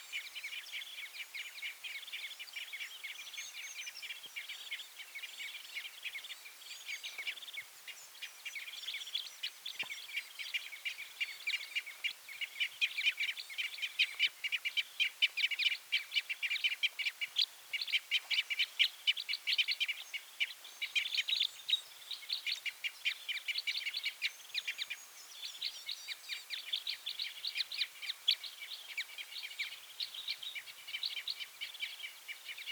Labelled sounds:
Red Crossbill (Loxia curvirostra)